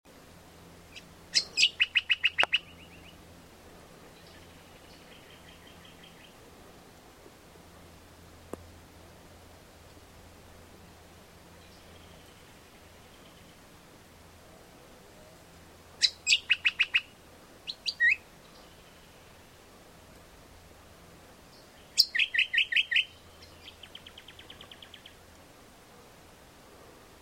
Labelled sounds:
Brown Honeyeater (Lichmera indistincta)
- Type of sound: song
- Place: Mary Farms, Queensland, Australia
- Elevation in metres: 360
- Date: 2013-06-25 14:00
- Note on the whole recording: Singing in small gums, several birds singing nearby